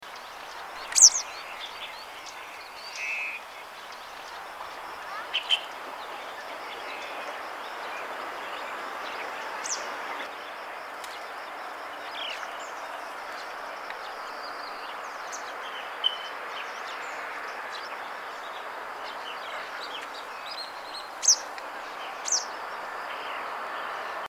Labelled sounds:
Eastern Yellow Wagtail (Motacilla tschutschensis)
- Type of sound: call
- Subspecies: taivana
- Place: Hong Kong, North District, New Territories, China
- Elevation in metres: 5
- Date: 2013-11-09 08:37